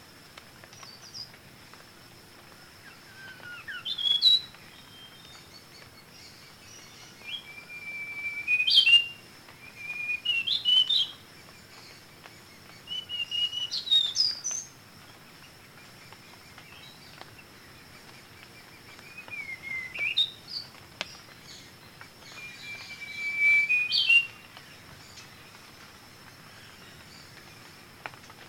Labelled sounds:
Shade Bush Warbler (Horornis parens)